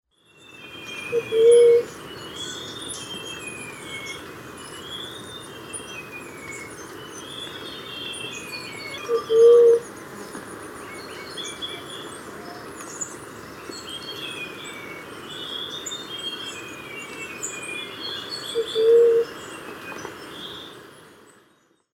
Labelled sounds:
White-tipped Dove (Leptotila verreauxi)
- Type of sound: song
- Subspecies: decolor
- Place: Pichincha: Tandayapa ridge 3 km SSW Tandayapa, Ecuador
- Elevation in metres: 2100